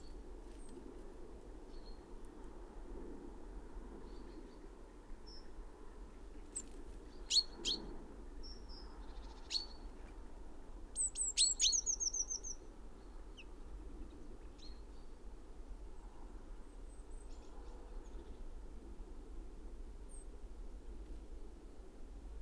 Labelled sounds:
Eurasian Blue Tit (Cyanistes caeruleus)
- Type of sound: song
- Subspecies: obscurus
- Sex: male
- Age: adult
- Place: Ryedale District, (near Helperthorpe), North Yorkshire, England, United Kingdom
- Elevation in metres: 80
- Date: 2021-02-11 07:29